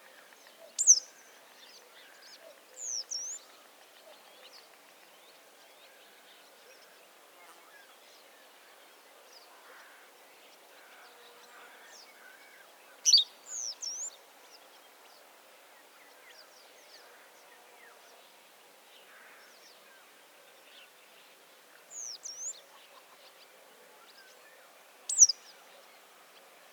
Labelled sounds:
Western Yellow Wagtail (Motacilla flava)